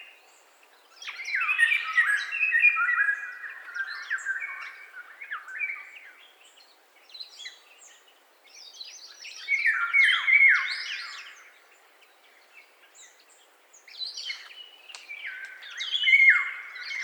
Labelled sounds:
Eurasian Golden Oriole (Oriolus oriolus)